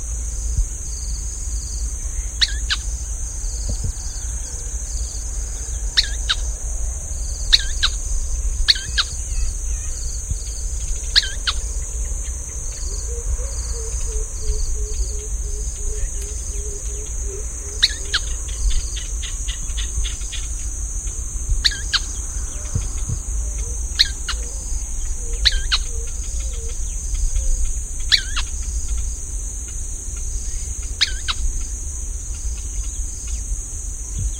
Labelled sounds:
White-browed Crake (Poliolimnas cinereus)
- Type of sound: call